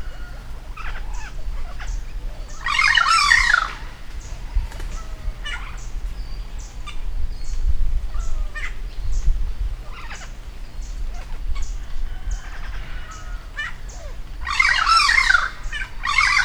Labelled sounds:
Cuban Crow (Corvus nasicus)
- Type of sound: call